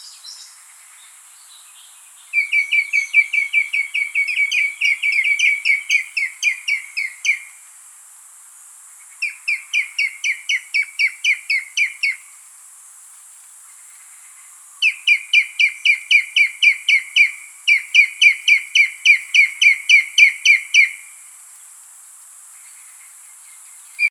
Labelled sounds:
Tsingy Wood Rail (Mentocrex beankaensis)
- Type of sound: song